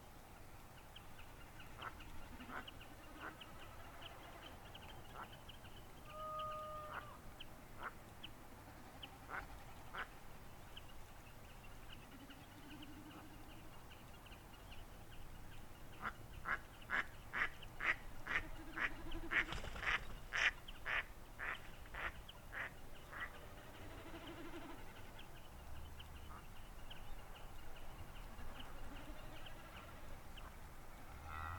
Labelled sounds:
Mallard (Anas platyrhynchos)